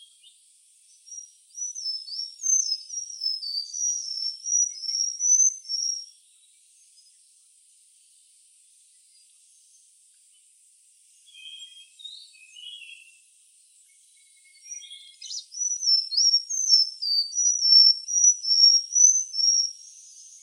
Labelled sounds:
White-gorgeted Flycatcher (Anthipes monileger)
- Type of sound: song
- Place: Doi Inthanon National Park, Chiang Mai, Thailand
- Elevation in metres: 1600
- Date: 2015-02-23 10:00